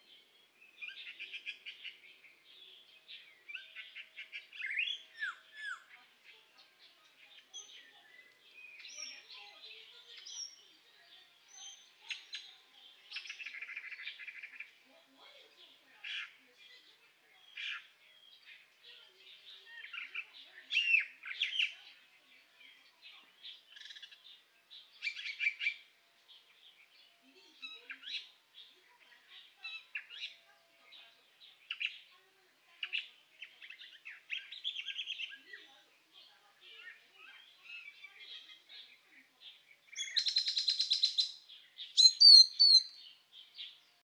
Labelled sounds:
Chinese Blackbird (Turdus mandarinus)
- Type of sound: song